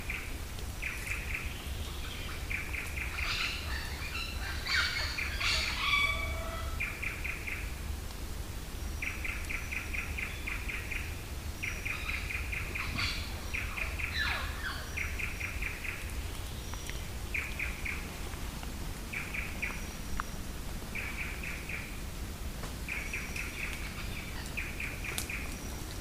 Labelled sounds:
Orange-winged Amazon (Amazona amazonica)
- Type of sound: group
- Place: RPPN Gargaú, Santa Rita-PB, Paraíba, Brazil
- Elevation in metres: 30
- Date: 2022-08-17 08:30